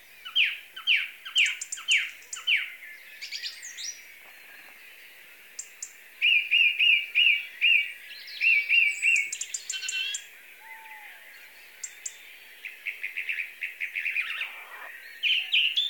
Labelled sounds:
Song Thrush (Turdus philomelos)
- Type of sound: song